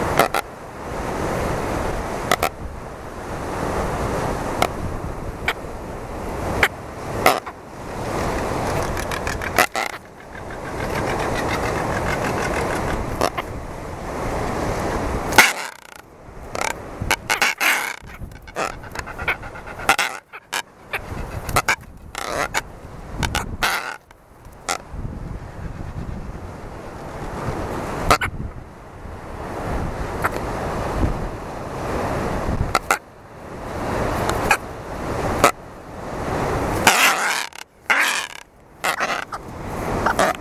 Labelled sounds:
Red-footed Booby (Sula sula)
- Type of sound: call
- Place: Tromelin Island, France
- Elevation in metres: 10
- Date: 2013-04-30 11:00